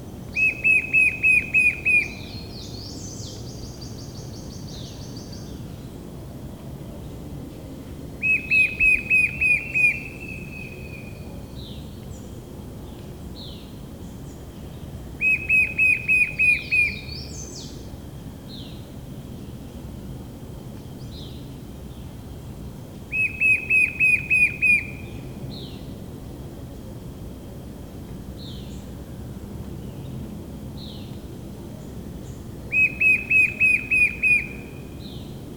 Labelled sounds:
White-shouldered Fire-eye (Pyriglena leucoptera)
- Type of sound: song